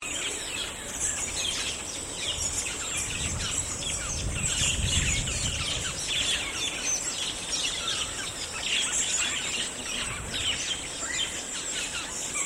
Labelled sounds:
Metallic Starling (Aplonis metallica)
- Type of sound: song
- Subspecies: metallica
- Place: East Levee, Freeport, Papua, Indonesia
- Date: 2002-04-09 12:20